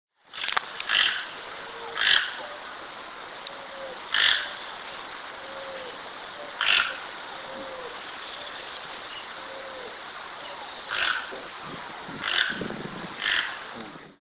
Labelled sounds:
Toco Toucan (Ramphastos toco)
- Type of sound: call
- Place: Birigui, Sao Paulo state, Brazil
- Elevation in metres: 390
- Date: 2007-07-17 12:55